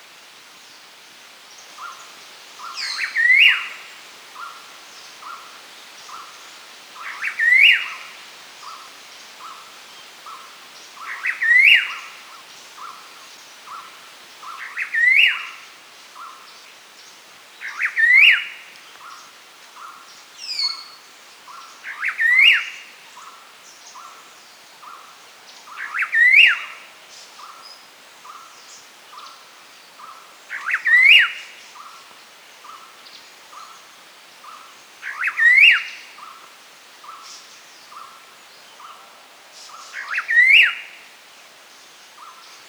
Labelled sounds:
Malayan Laughingthrush (Trochalopteron peninsulae)